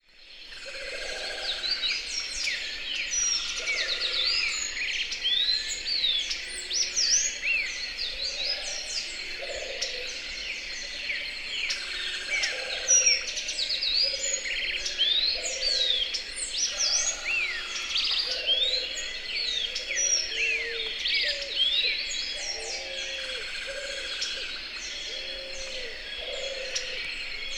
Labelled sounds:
Black-goggled Tanager (Trichothraupis melanops)
- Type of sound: song
- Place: Parque Natural Augusto Rushi, São José dos Campos, SP, Brazil
- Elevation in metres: 750
- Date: 2020-10-05 05:30